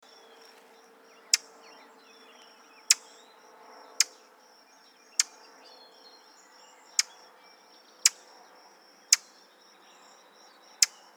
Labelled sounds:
Brown Thrasher (Toxostoma rufum)
- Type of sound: alarm call
- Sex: male
- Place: Campton Forest Preserve, Kane County, Illinois, United States
- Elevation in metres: 260
- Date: 2018-06-09 12:06
- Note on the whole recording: Natural vocalizations from a male perched at the top of a dead tree, directly above the hedge containing his nest